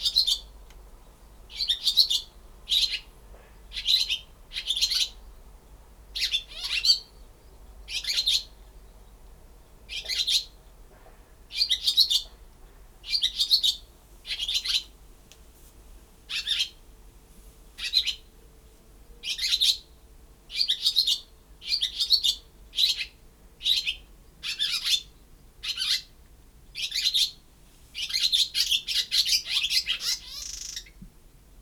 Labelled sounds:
Barn Swallow (Hirundo rustica)
- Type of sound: call